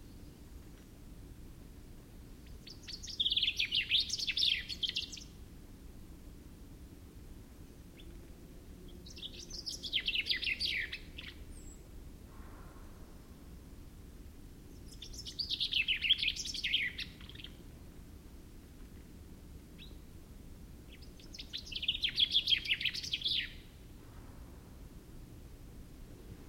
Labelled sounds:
Common Chaffinch (Fringilla coelebs)
- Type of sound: song